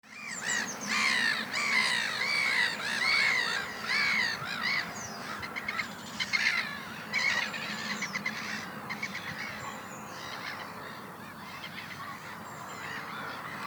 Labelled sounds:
Black-headed Gull (Chroicocephalus ridibundus)
- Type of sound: song
- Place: WWT London Wetland Centre (near London), Greater London, England, United Kingdom
- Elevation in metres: 0
- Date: 2021-04-16 09:44